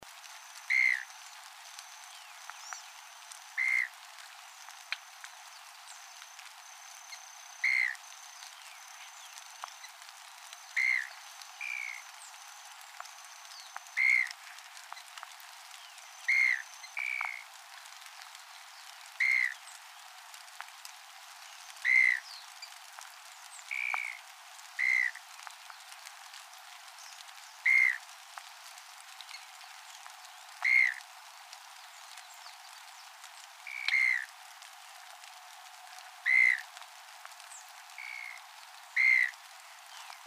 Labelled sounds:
Collared Crescentchest (Melanopareia torquata)
- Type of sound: song
- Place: Itabirito, Minas Gerais State, Brazil
- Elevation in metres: 910
- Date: 2010-03-09 08:18
- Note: Answering another specimen